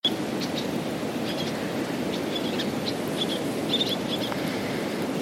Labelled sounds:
Damara Tern (Sternula balaenarum)
- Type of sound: flight call
- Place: Port Elizabeth, Port Elizabeth, Eastern Cape, South Africa
- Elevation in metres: 10
- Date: 2016-09-12 10:00
- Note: Flight calls given by a group of 5 birds